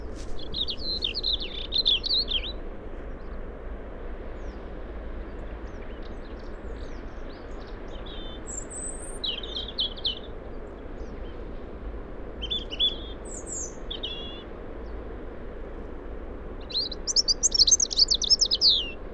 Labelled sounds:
European Robin (Erithacus rubecula)
- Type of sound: imitation, song
- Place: Cahore Marsh, Ireland
- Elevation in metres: 0
- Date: 2022-03-23 17:00
- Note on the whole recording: Mimicry of blackbird and oystercatcher